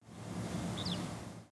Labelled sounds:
Eurasian Skylark (Alauda arvensis)
- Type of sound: nocturnal flight call
- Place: Cordes-sur-Ciel, Tarn, Occitanie, France
- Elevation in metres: 280
- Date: 2021-02-27 04:05
- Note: High-pass filtered (150Hz, 18dB). d100 + em272 clippy